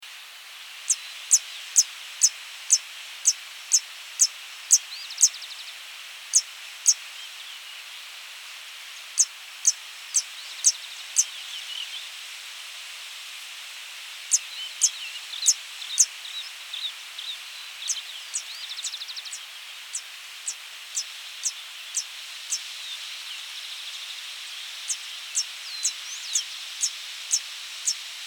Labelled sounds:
Sparkling Violetear (Colibri coruscans)
- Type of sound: song
- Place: Middle Cerro Tunari, Cochabamba dept., Bolivia
- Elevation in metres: 3400
- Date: 2000-02-05 09:15